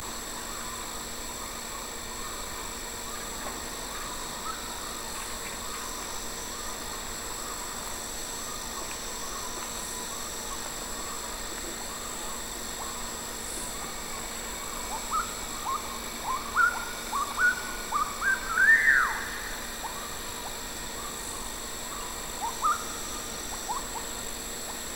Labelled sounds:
Spotted Wood Quail (Odontophorus guttatus)
- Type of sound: ID certainty 100%. (Archiv. tape 165 side B track 25 seq. A)